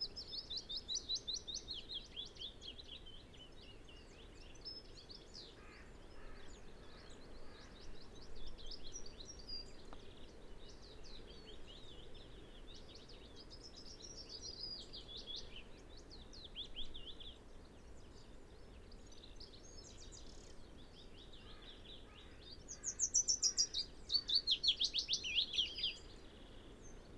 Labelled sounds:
Willow Warbler (Phylloscopus trochilus)
- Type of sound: song